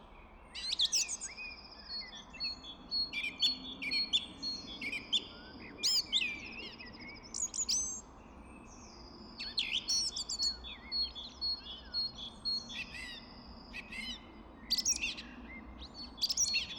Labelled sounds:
Song Thrush (Turdus philomelos)
- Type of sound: song